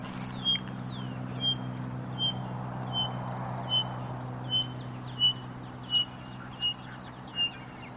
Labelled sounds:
Pririt Batis (Batis pririt)
- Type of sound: song
- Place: Khomas Region, Namibia
- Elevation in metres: 1800
- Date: 2017-02-12 08:00